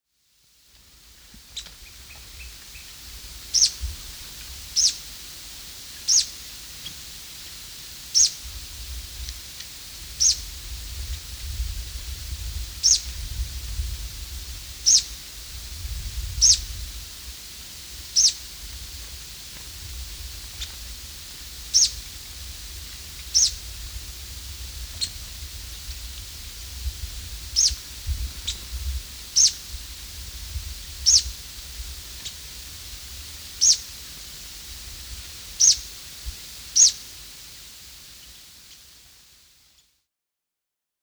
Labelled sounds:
Inca Flycatcher (Leptopogon taczanowskii)
- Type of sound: call?
- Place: Antenna Road, Oxapampa, Peru
- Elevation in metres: 2000
- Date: 2006-07-08 15:00